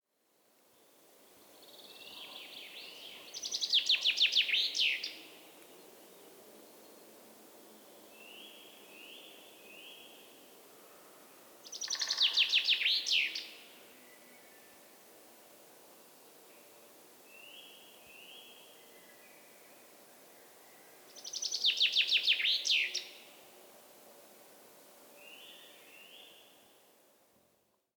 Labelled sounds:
Common Chaffinch (Fringilla coelebs)
- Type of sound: song
- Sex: male
- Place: Tychy, Mikołów County, śląskie, Poland
- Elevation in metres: 300
- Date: 2021-04-11 08:18
- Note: Beech forest, ME 66, Tascam DR - 100 MK III